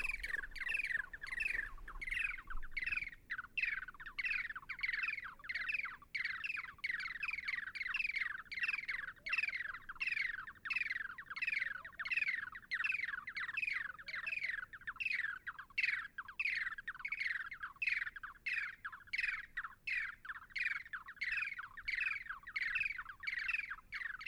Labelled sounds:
Yellow-breasted Barbet (Trachyphonus margaritatus)
- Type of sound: song